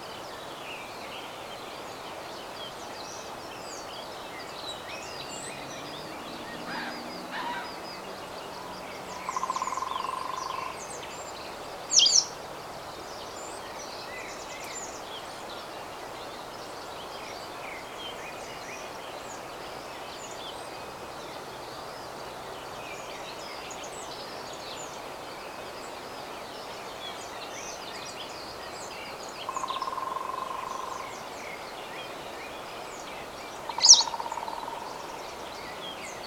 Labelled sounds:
White Wagtail (Motacilla alba)